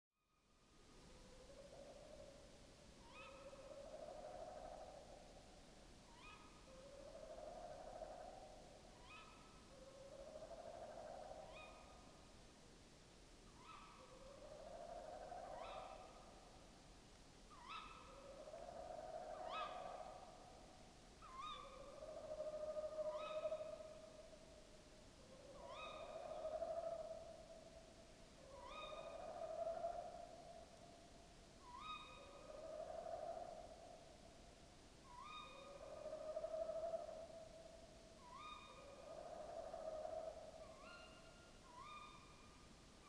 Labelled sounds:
Tawny Owl (Strix aluco)
- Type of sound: song
- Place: Belvis, Aude, Occitanie, France
- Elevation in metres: 1000
- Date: 2023-04-09 06:20